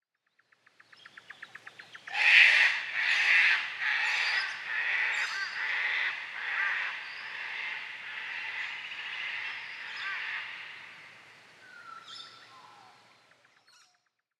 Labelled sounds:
Sulphur-crested Cockatoo (Cacatua galerita)
- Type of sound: call
- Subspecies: galerita
- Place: Emu Creek Campsite, Benarkin State Forest, Queensland, Australia
- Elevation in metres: 170
- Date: 2018-09-12 08:00